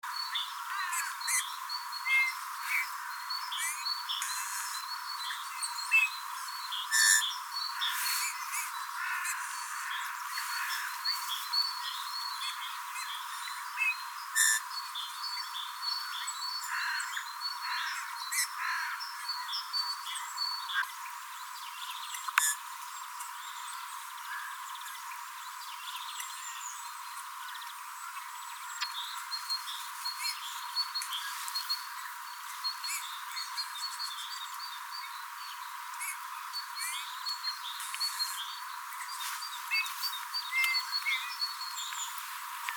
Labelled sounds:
Eurasian Bullfinch (Pyrrhula pyrrhula)
- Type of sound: song
- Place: Cheboksary, gorod Cheboksary, Республика Чувашская - Чувашия, Russian Federation
- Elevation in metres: 190
- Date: 2014-03-24 11:30